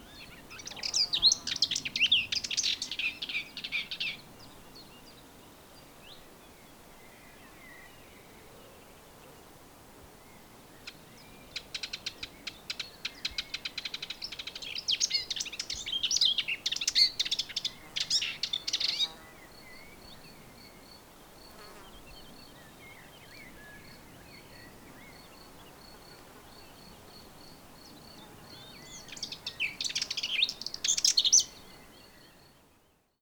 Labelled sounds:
Subalpine Warbler (Sylvia cantillans)
- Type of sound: song